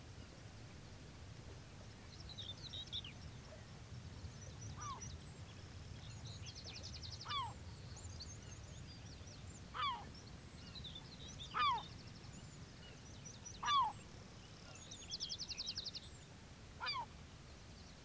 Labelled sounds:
European Herring Gull (Larus argentatus)
- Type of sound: flight call
- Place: Ballyvoge, Cork, County Cork, Ireland
- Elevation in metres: 50
- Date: 2022-06-13 07:30